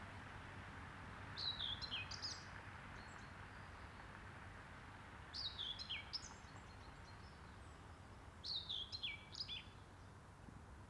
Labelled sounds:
Common Whitethroat (Curruca communis)
- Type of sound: song
- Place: Gmina Rydzyna (near Dąbcze), leszczyński, Wielkopolskie, Poland
- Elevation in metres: 90
- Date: 2021-07-23 08:22
- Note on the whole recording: Small coniferous forest adjacent to water reservoir. Bird singing from lower branches of pine tree ate the edge of the forest. Recorder: Zoom H1n. No edit